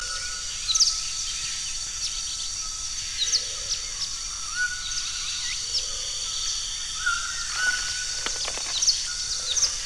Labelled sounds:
White-thighed Swallow (Atticora tibialis)
- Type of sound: call
- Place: Gareno Lodge, Napo, Ecuador
- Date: 2006-02-17 17:00
- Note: ID certainty 100%. (Archiv. tape 193 side A track 10 seq. A)